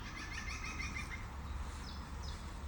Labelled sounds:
European Green Woodpecker (Picus viridis)
- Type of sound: alarm call
- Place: Genneper Parken, Eindhoven, Noord-Brabant, Netherlands
- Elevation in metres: 20
- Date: 2018-08-17 22:05